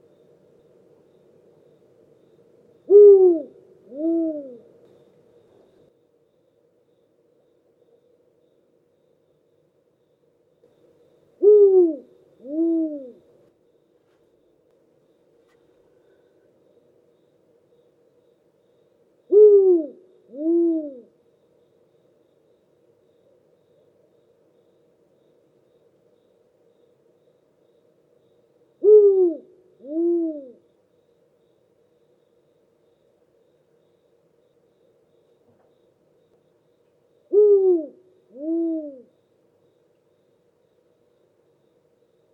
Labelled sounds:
Spotted Eagle-Owl (Bubo africanus)
- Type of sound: call
- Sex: male
- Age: adult
- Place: Grahamstown, Western District, Eastern Cape, South Africa
- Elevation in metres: 600
- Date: 2020-12-07 19:30
- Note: This bird was standing on the chimney of my house and calling on a windy evening, so I went to the fireplace in the living room and recorded his call by sticking my mic up the chimney